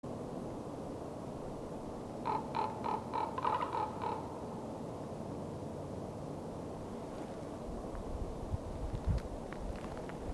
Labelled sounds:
Northern Raven (Corvus corax)
- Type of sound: flight call
- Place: Zvenigovsky District, Mari El Republic, Russian Federation
- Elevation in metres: 70
- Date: 2018-03-24 09:00